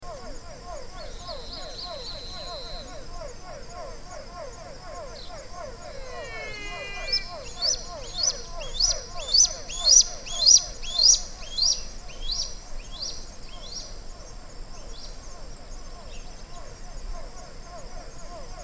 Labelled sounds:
Brazilian Teal (Amazonetta brasiliensis)
- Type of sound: song
- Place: Rio Carreiro, Dois Lajeados, Rio Grande do Sul, Brazil
- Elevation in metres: 450
- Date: 2009-09-15
- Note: flushing